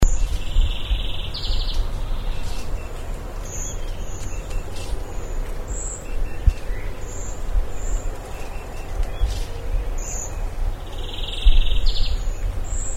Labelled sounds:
Lesson's Seedeater (Sporophila bouvronides)
- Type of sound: call
- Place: Albania (Guajira), Colombia
- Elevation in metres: 400
- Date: 2005-07-05 08:00